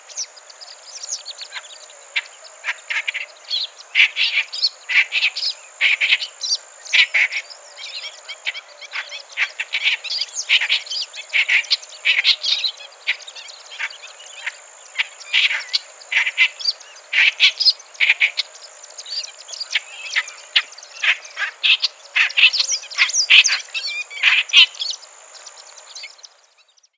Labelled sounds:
Clamorous Reed Warbler (Acrocephalus stentoreus)
- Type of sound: Song